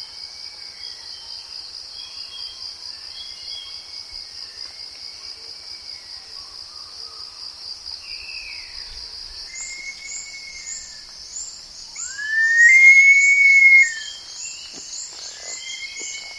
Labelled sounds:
Green-backed Kingfisher (Actenoides monachus)
- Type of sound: song